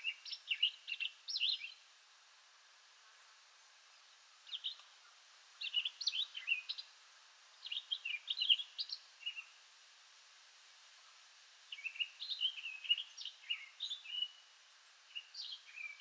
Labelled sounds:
Townsend's Solitaire (Myadestes townsendi)